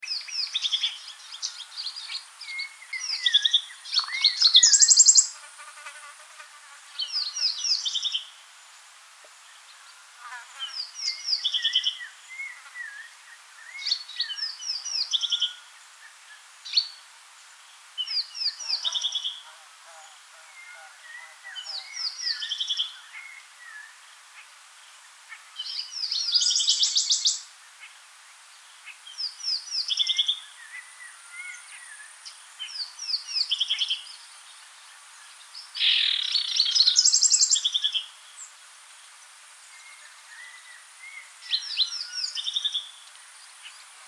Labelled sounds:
White-bellied Sunbird (Cinnyris talatala)
- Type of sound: call
- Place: Nylsvley Nature Reserve, South Africa
- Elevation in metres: 1100
- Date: 2019-01-09 08:00